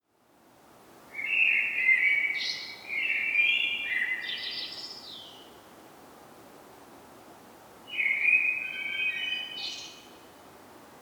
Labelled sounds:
Common Blackbird (Turdus merula)
- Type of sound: song
- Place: Santa Maria, Mato Santo Espírito(near Tavira), Tavira, Faro, Portugal
- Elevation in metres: 30
- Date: 2020-02-07 06:35